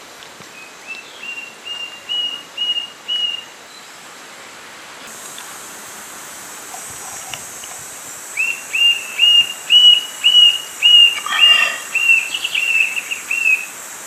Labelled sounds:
Rufous-tailed Jacamar (Galbula ruficauda)
- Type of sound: call
- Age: adult
- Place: Reserva Biológica de Pedra Talhada, Quebrangulo, Alagoas, Brazil
- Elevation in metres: 600
- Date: 2022-01-10 8:50